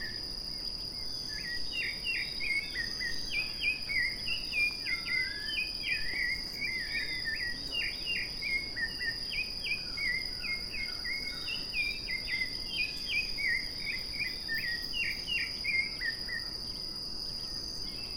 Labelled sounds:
Rufous-bellied Thrush (Turdus rufiventris)
- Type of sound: song
- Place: Parque Nacional Iguazu: Sendero Macuco, Argentina
- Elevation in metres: 190
- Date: 2022-12-06 05:43